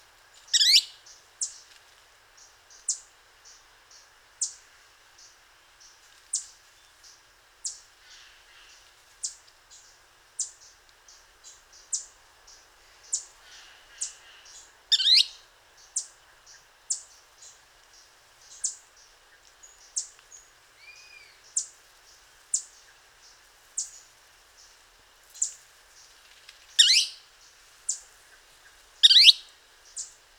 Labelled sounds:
Thick-billed Kingbird (Tyrannus crassirostris)
- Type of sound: call
- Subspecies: pompalis
- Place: Isla del Rey, Nayarit, San Blas, Nayarit, Mexico
- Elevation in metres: 10
- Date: 2019-02-01 09:30